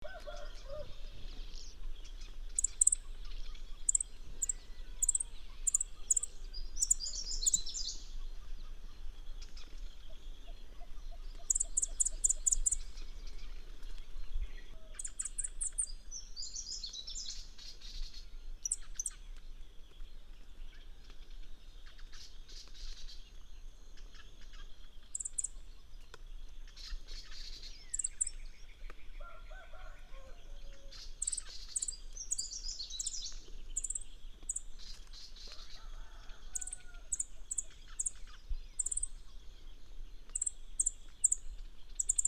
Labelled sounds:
Red Fody (Foudia madagascariensis)
- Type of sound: call, song
- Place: Moramanga, Toamasina, Madagascar
- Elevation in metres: 950
- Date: 2010-11-22 06:30